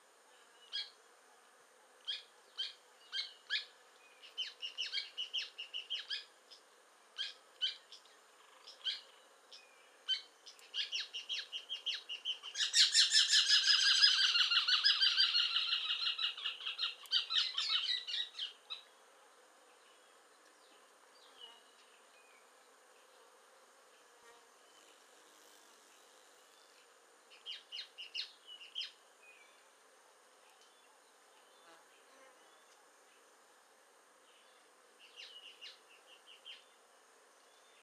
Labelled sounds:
Rusty-backed Spinetail (Cranioleuca vulpina)